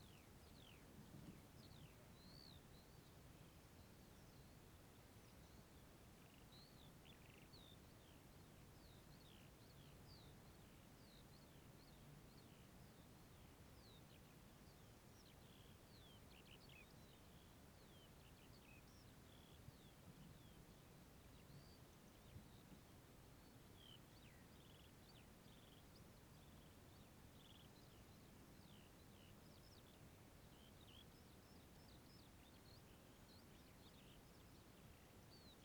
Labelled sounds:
Eurasian Skylark (Alauda arvensis)
- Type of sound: song